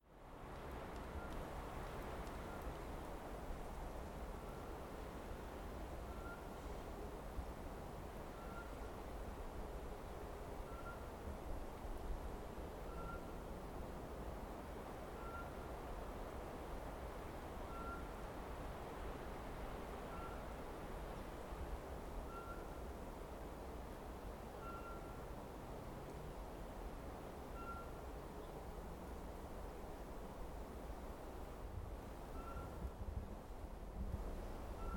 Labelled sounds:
Eurasian Pygmy Owl (Glaucidium passerinum)
- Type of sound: call
- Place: Saku Parish, Harju maakond, Estonia
- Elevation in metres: 40
- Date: 2017-02-27 20:45